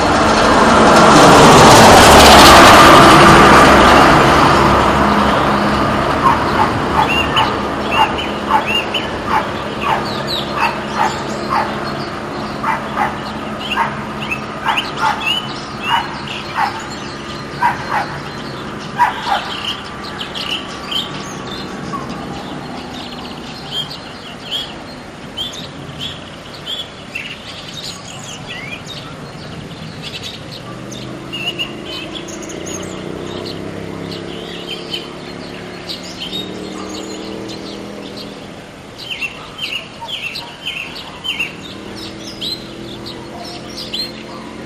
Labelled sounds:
Song Thrush (Turdus philomelos)
- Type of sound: song